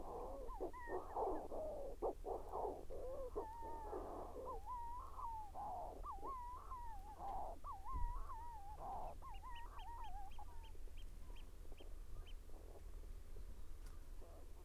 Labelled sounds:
Manx Shearwater (Puffinus puffinus)
- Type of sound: call
- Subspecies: puffinus
- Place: Marloes and St. Brides, Pembrokeshire, Wales, United Kingdom
- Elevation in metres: 30
- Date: 2016-05-17 00:17